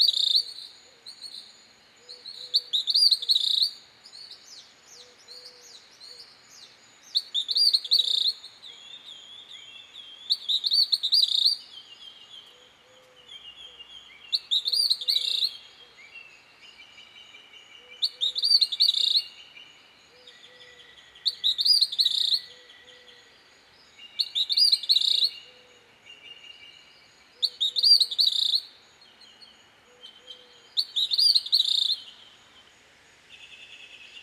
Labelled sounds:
Grey Kingbird (Tyrannus dominicensis)
- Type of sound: dawn song